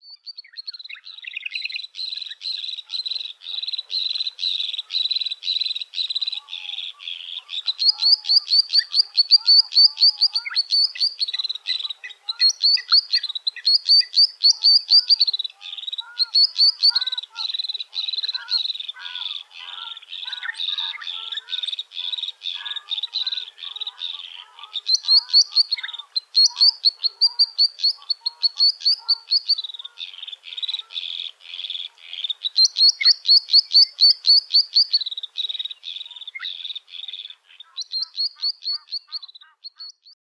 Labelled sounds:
Three-banded Plover (Charadrius tricollaris)
- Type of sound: call
- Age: adult
- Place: JB Marks Local Municipality (near Potchefstroom), Southern DC, North West, South Africa
- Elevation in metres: 1400
- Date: 2021-09-25 16:00
- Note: Small flock in muddy area along shore of large dam